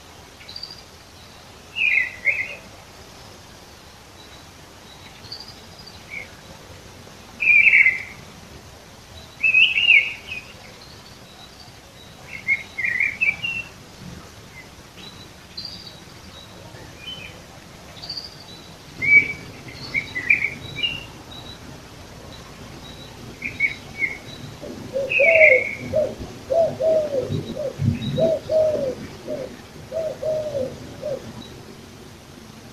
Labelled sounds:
Eurasian Collared Dove (Streptopelia decaocto)